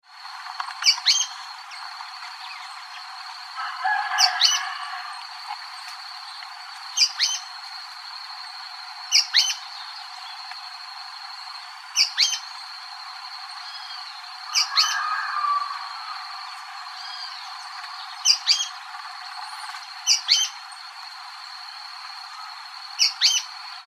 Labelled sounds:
Sooty-fronted Spinetail (Synallaxis frontalis)
- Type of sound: call
- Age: adult
- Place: Samaipata, Bolivia
- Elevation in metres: 1700
- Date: 2020-10-02 15:30